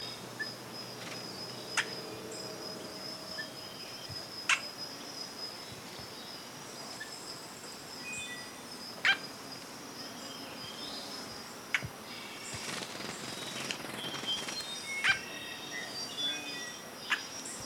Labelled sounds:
Blue-crowned Chlorophonia (Chlorophonia occipitalis)
- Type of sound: call
- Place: Valle Nacional road, Oaxaca, Mexico
- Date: 2003-04-16 10:00
- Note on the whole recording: ID certainty 100%. (Archiv. tape 168 side A track 39 seq. A)